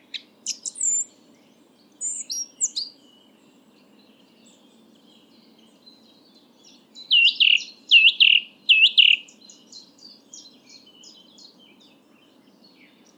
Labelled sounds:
Song Thrush (Turdus philomelos)
- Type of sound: song